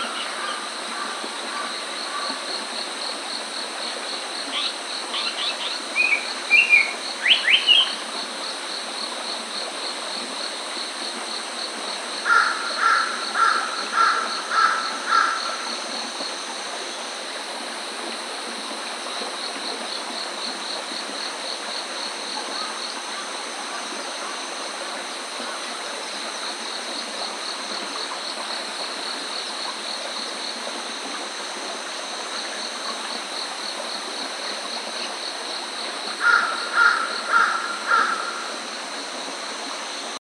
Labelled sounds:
Japanese Paradise Flycatcher (Terpsiphone atrocaudata)
- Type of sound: song